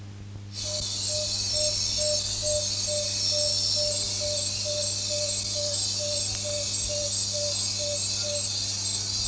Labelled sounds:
Tawny-bellied Screech Owl (Megascops watsonii)
- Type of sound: song
- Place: Pantiacolla Lodge, Madre de Dios, Peru
- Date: 2001-10-10
- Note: single series. Habitat: Evergreen lowland forest, Terra firme forest. Ref: PC12B663